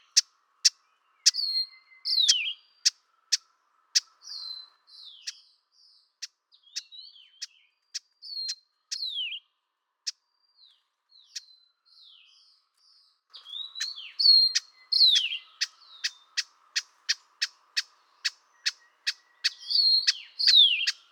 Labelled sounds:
Taiwan Bush Warbler (Locustella alishanensis)
- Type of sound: call